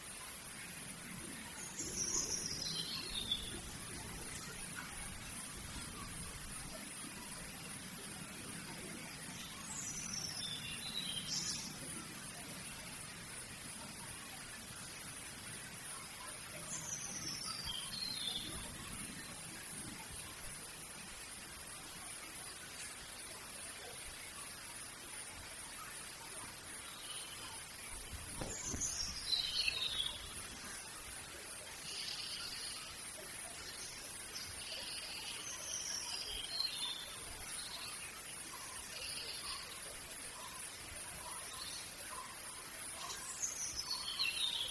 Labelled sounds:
Fulvous-chested Jungle Flycatcher (Cyornis olivaceus)
- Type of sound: song
- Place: Tapan Road, West Sumatra, Sumatra, Indonesia
- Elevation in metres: 1100
- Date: 2015-03-03 07:30